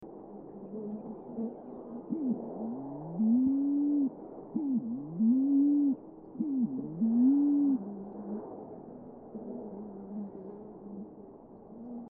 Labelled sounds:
Malleefowl (Leipoa ocellata)
- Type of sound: call
- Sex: male
- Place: Whimpey's Malleefowl Sanctuary, Australia
- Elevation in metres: 180
- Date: 2015-10-20 08:04
- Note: Calling close to mound